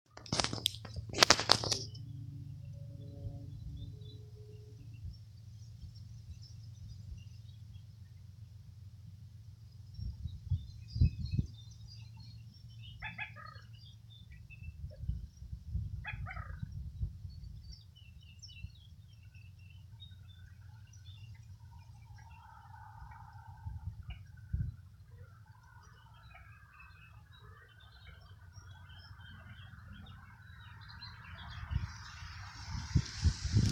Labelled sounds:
Little Crake (Zapornia parva)
- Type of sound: call
- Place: Gmina Goleniów, Powiat goleniowski, Zachodniopomorskie, Poland
- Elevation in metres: 0
- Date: 2020-06-20 14:30